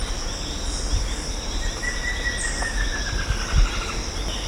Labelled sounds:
Plain Antvireo (Dysithamnus mentalis)
- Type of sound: song
- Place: Palmichal area, Carabobo 600 -, Venezuela
- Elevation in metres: 1400
- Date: 1995-06-04 08:45